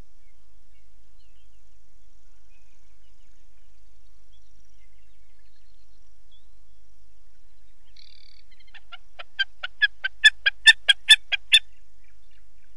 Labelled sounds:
Common Snipe (Gallinago gallinago)
- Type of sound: call